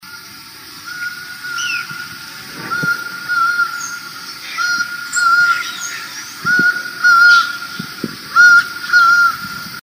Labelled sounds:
Laughing Falcon (Herpetotheres cachinnans)
- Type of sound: call
- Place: Finca Las Palmas, Alto Orteguaza, Florencia-Caquetá, Colombia
- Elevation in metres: 550
- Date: 2014-04-13 15:30
- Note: Ecotouristic farm Las Palmas, high canyon of Orteguaza river, Florencia, Caquetá